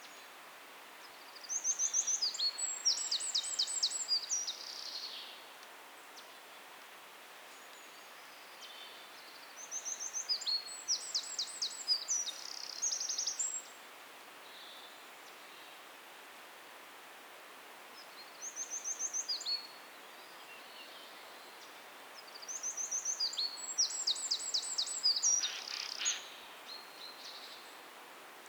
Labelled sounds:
Eurasian Wren (Troglodytes troglodytes)
- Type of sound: song